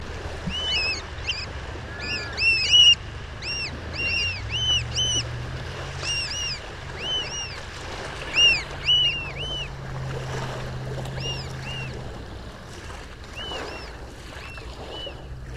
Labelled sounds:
American Oystercatcher (Haematopus palliatus)
- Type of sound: call
- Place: Bahía de los Ángeles, Ensenada, Baja California, Mexico
- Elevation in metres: 0
- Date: 2016-10-19 06:30